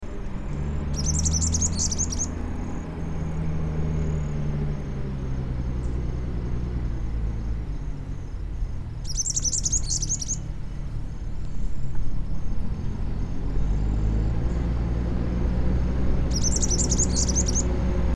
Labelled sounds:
Rusty Flowerpiercer (Diglossa sittoides)
- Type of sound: song
- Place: Finca Costa Rica, Amalfi, Antioquia, Colombia
- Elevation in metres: 1800
- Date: 2008-02-07 09:45